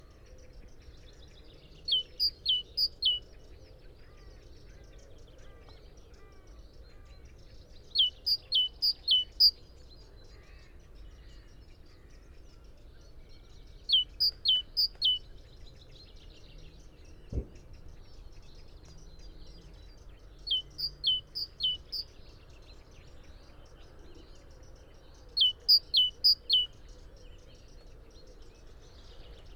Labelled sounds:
Great Tit (Parus major)
- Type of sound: song
- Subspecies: newtoni
- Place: Ryedale District (near Helperthorpe), North Yorkshire, England, United Kingdom
- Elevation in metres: 80
- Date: 2018-03-22 05:37